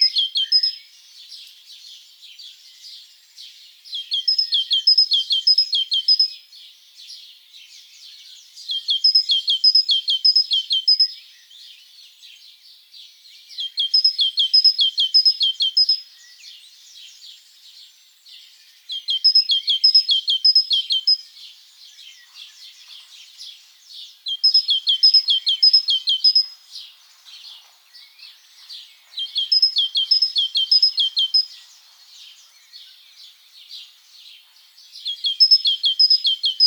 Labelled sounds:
Great Tit (Parus major)
- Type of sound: song